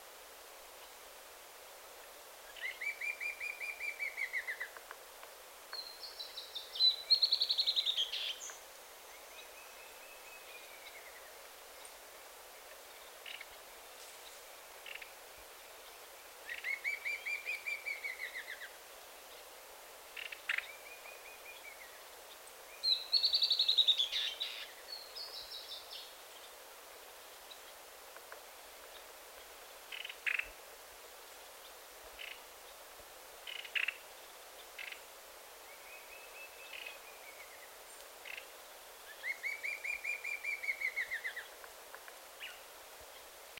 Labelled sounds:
Bertoni's Antbird (Drymophila rubricollis)
- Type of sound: song